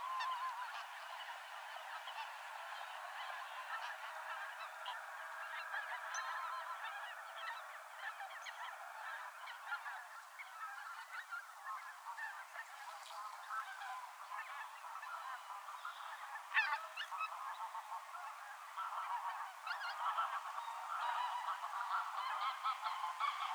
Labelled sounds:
Greater White-fronted Goose (Anser albifrons)
- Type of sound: flight call